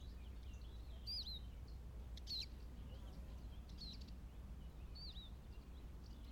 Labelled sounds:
Eurasian Siskin (Spinus spinus)
- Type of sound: call, flight call
- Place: Grenen, Skagen, Frederikshavn Municipality, North Denmark Region, Denmark
- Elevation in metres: 0
- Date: 2022-06-05 08:05